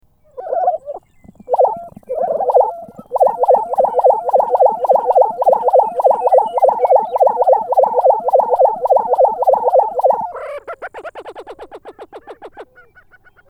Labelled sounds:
Lesser Prairie Chicken (Tympanuchus pallidicinctus)
- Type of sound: lekking
- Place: Prowers County, Colorado, United States
- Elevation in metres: 1115
- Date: 2012-05-05 06:30
- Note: lekking noises from a pair of birds facing off. Both birds start with what BNA calls 'low intensity gobble' before going into an antiphonal duet of the 'high intensity gobble', and then one ending in some nasal raucous calls. Foot stomping from one bird also audable near the beginning of the cut. The pair was about 1m from a mic left on the lek